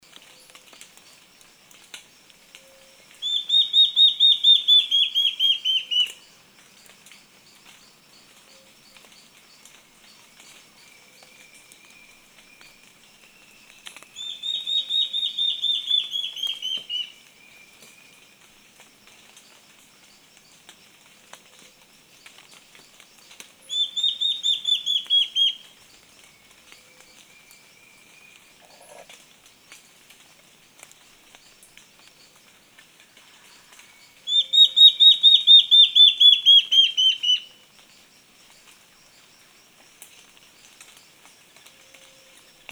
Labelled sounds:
Black-faced Antbird (Myrmoborus myotherinus)
- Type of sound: canto
- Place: Trilha Mata da Lagoa - Carajás, Parauapebas-PA, Pará, Brazil
- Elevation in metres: 680
- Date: 2017-04-03 07:50
- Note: remarks:Macho adulto; habitat:Amazônia - Centro Xingu; recorder:Sony PCM-M10; microphone:Sennheiser ME-066; volume setting:5.; weather:Nublado